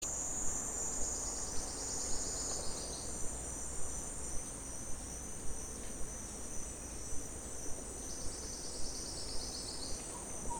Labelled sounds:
White-browed Gnatcatcher (Polioptila bilineata)
- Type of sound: song
- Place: Sámara, Provincia de Guanacaste, Costa Rica
- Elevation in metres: 10
- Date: 2017-01-19 17:00